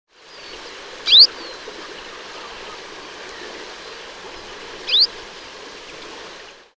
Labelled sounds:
Common Rosefinch (Carpodacus erythrinus)
- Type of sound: call
- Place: Kolkasrags, Latvia
- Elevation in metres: 0
- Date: 2023-05-24 05:41